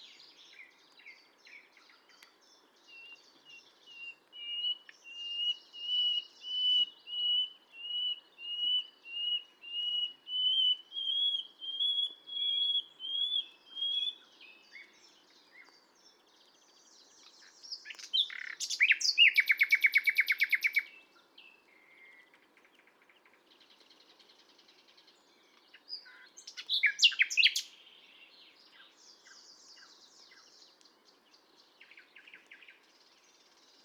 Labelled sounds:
Common Nightingale (Luscinia megarhynchos)
- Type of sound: song